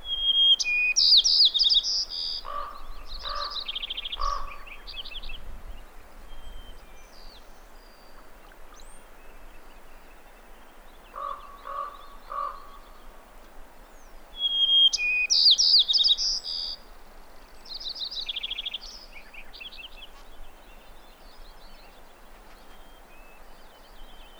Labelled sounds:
White-crowned Sparrow (Zonotrichia leucophrys)
- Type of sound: song